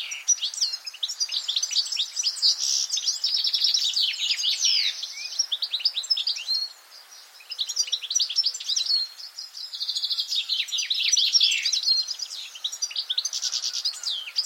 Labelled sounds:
European Goldfinch (Carduelis carduelis)
- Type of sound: song